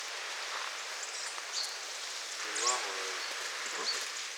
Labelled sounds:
European Robin (Erithacus rubecula)
- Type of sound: aberrant, call
- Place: Héliport CROSS Gris Nez (near Audinghen), Pas-de-Calais, Hauts-de-France, France
- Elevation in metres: 50
- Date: 2022-10-31 09:00